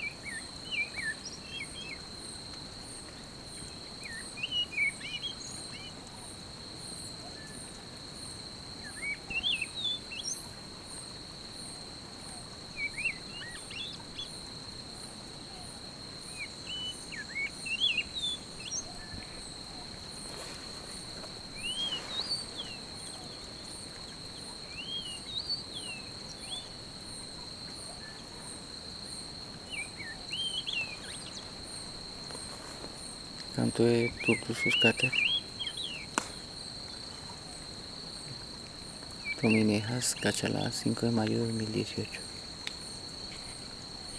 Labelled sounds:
Great Thrush (Turdus fuscater)
- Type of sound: song